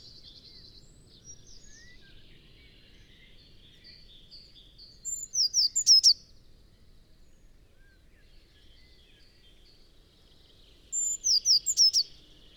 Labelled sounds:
Eurasian Blue Tit (Cyanistes caeruleus)
- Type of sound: song